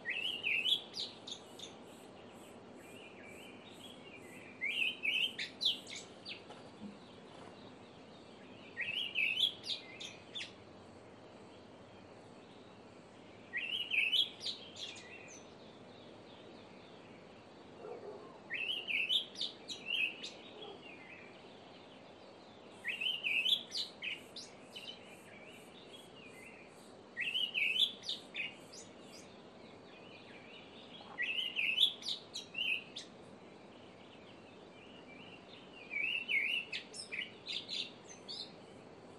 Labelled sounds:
Olive Thrush (Turdus olivaceus)
- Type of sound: song